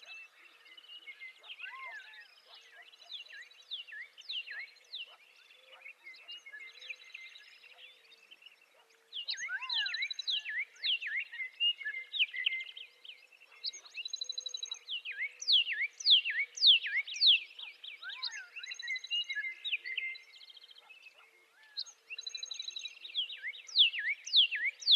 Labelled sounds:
Scott's Oriole (Icterus parisorum)
- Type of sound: dawn song